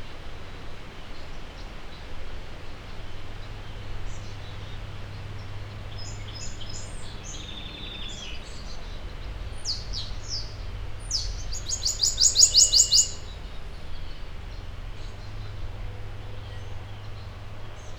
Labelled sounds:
Prothonotary Warbler (Protonotaria citrea)
- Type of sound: song